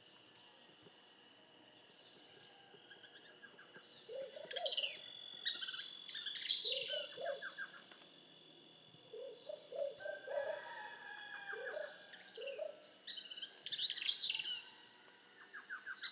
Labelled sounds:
Thick-billed Kingbird (Tyrannus crassirostris)
- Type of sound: dawn song